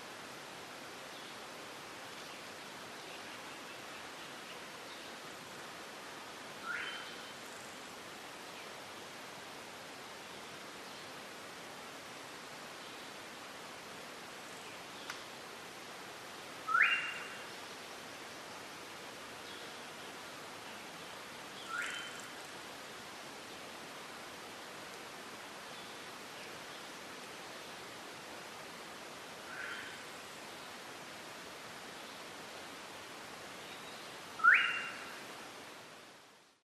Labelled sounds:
Pale-browed Tinamou (Crypturellus transfasciatus)
- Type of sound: song